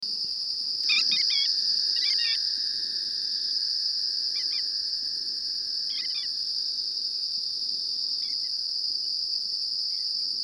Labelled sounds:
Banded Lapwing (Vanellus tricolor)
- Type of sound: call
- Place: near Deniliquin, Australia
- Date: 2011-12-19 20:49